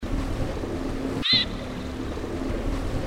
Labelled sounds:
White-winged Snowfinch (Montifringilla nivalis)
- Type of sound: alarm call
- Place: Valfurva, Provincia di Sondrio, Lombardia, Italy
- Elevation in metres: 2600
- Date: 2016-06-23 14:52
- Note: Individual in search of food for the chicks near the snow